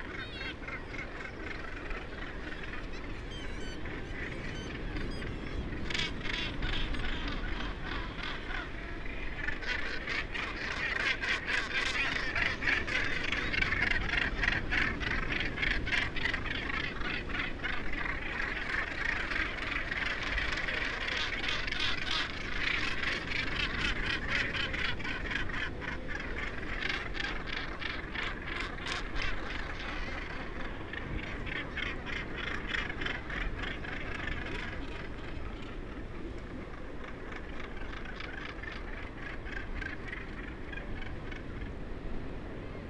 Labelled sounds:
Northern Gannet (Morus bassanus)